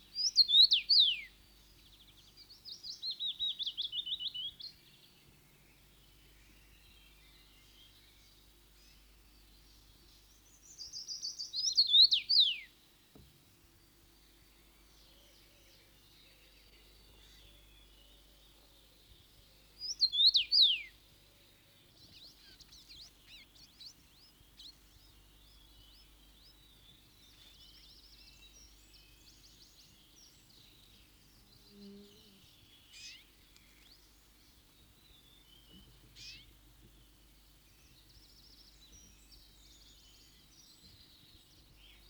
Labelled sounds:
Common Rosefinch (Carpodacus erythrinus)